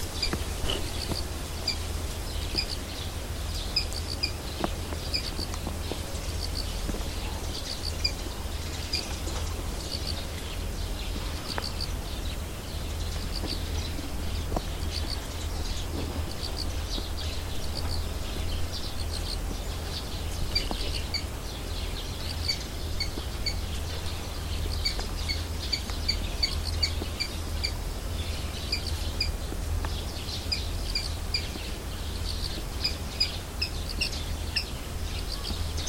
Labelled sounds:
Brown-cheeked Rail (Rallus indicus)
- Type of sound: call
- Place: Suncheon, Jeollanam-do, South Korea
- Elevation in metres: 0
- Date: 2019-10-22 09:00
- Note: No modification. The bird was calling from low down in the reeds